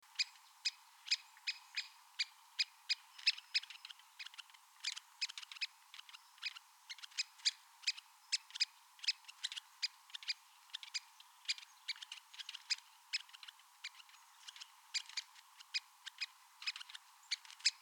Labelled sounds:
Lesser Spotted Woodpecker (Dryobates minor)
- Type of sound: Nuptial calls, call
- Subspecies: hortorum
- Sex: female, male
- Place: Forêt de Fontainebleau (near Fontainebleau), Seine-et-Marne, Île-de-France, France
- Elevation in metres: 140
- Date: 2016-02-25 11:30
- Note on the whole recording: A pair in a nuptial sequence. One is uttering calls, the other faint nuptial "calls"